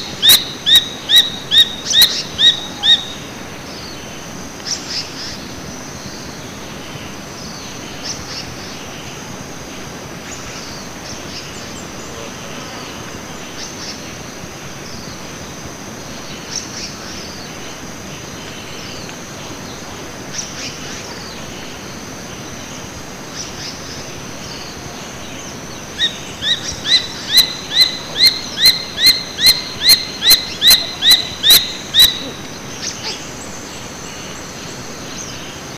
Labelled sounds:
Variable Goshawk (Accipiter hiogaster)
- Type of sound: call